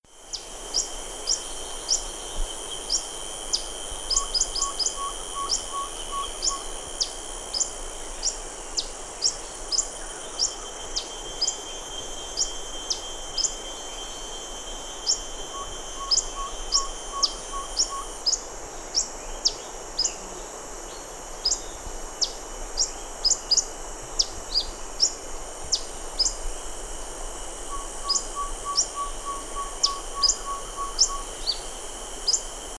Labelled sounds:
Van Hasselt's Sunbird (Leptocoma brasiliana)
- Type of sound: song
- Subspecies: brasiliana
- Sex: male
- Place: Sarawak; Sri Aman Division, Batang Ai National Park, Lubang Baya field station, Malaysia
- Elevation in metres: 150
- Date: 2017-09-30 08:15
- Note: treetop in second growth with fruiting trees Field Number: SWK2017 JRS 61